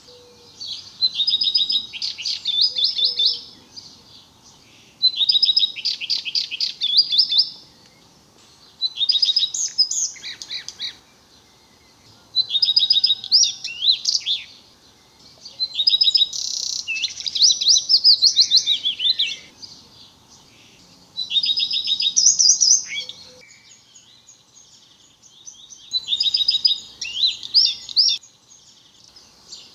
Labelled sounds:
Common Redstart (Phoenicurus phoenicurus)
- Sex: male
- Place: Gy, Genève, Switzerland
- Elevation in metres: 480
- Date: 2014-06-12 06:00
- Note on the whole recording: male song with many imitations